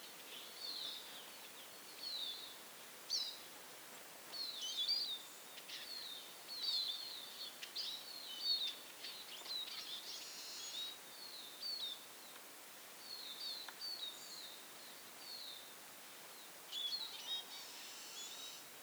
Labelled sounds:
Eurasian Siskin (Spinus spinus)